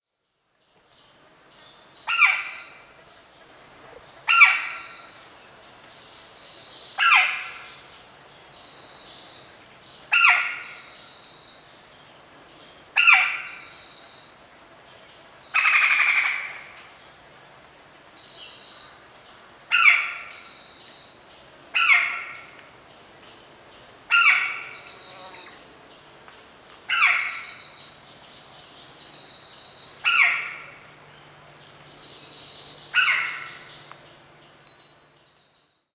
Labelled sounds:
White-bellied Woodpecker (Dryocopus javensis)
- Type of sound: both the single and rapid long call, call
- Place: Sabsadao Station, Thablan National Park, Thailand
- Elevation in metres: 280
- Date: 2015-11-21 07:00
- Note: A pair of birds were foraging loudly in the dry dipterocarp